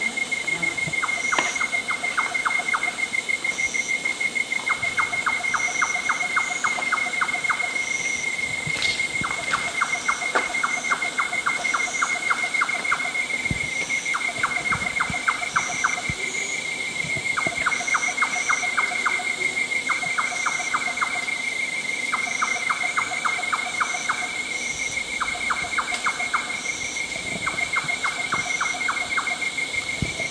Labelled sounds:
Jungle Nightjar (Caprimulgus indicus)
- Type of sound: song
- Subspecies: indicus
- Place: Bhimashankar, Pune, Maharashtra, India
- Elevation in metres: 950
- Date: 2011-04-02 19:11